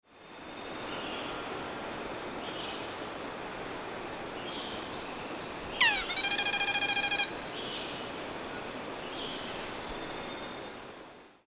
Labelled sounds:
McConnell's Flycatcher (Mionectes macconnelli)
- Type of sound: song
- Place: Mont Itoupé, French Guiana
- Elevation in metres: 570
- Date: 2010-10-09